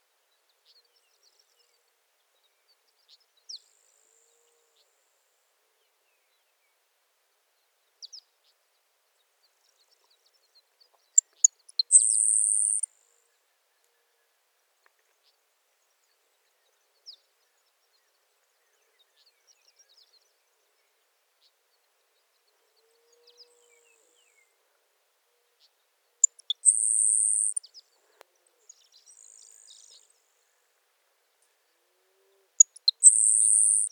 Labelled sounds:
Grasshopper Sparrow (Ammodramus savannarum)
- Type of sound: song